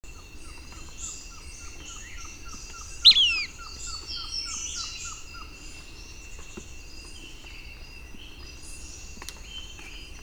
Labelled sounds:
Tropical Pewee (Contopus cinereus)
- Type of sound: song
- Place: Boa Nova, BA - wet forest, Brazil
- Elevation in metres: 700
- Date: 2002-07-24 06:24
- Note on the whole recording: humid forest - natural vocalizations of bird perched on hanging branch and sallying for insects - called on returning to perch